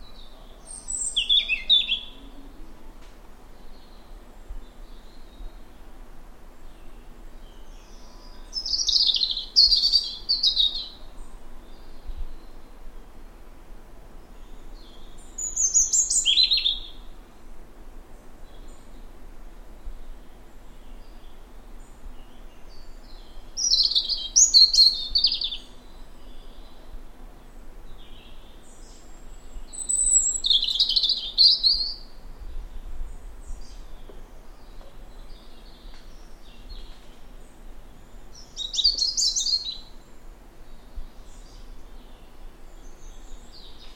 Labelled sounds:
European Robin (Erithacus rubecula)
- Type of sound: song